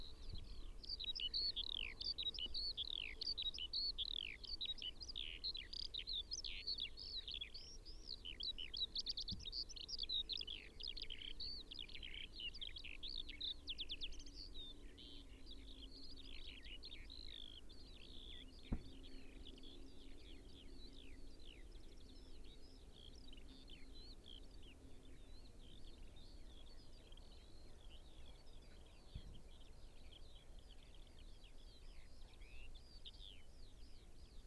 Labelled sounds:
Eurasian Skylark (Alauda arvensis)
- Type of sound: song
- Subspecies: arvensis
- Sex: male
- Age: adult
- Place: Ryedale District (near West Lutton), North Yorkshire, England, United Kingdom
- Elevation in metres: 120
- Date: 2023-07-06 06:46